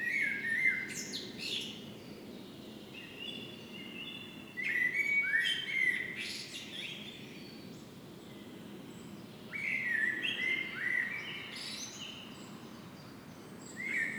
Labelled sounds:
Common Blackbird (Turdus merula)
- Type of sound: song